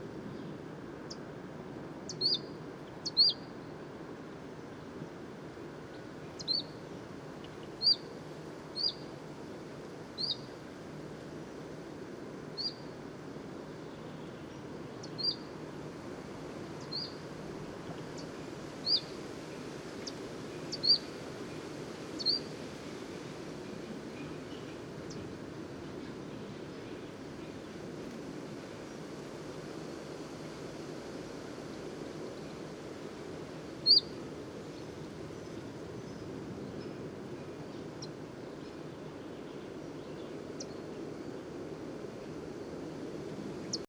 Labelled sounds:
Common Chiffchaff (Phylloscopus collybita)
- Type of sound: call